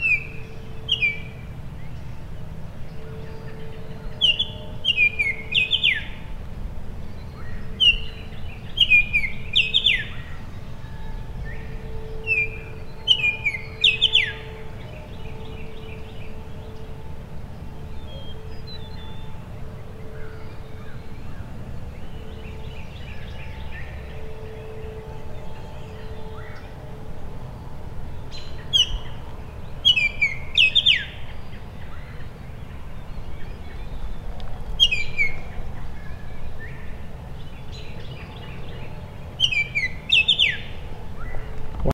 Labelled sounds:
Baltimore Oriole (Icterus galbula)
- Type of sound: song